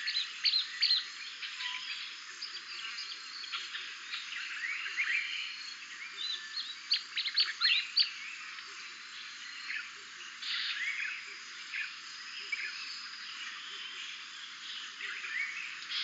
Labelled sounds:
Little Bee-eater (Merops pusillus)
- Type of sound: song